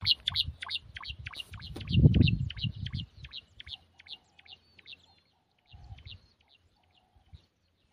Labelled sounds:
Croaking Cisticola (Cisticola natalensis)
- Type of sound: song
- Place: Seronera, Serengeti, Mara Region, Tanzania
- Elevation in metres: 1500
- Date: 2022-12-30 17:45